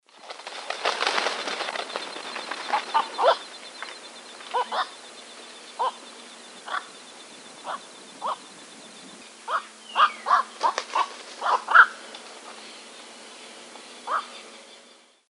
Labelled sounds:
Black-crowned Night Heron (Nycticorax nycticorax)
- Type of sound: song
- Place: Estancia Puerto Valle, Ituzaingo, Corrientes, Argentina
- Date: 1989-09-02